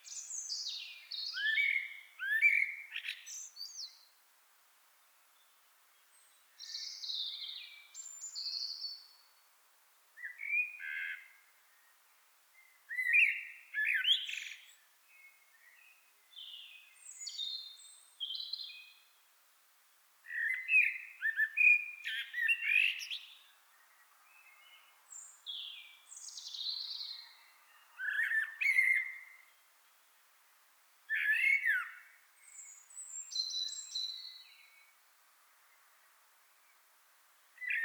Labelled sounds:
Common Blackbird (Turdus merula)
- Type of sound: dawn song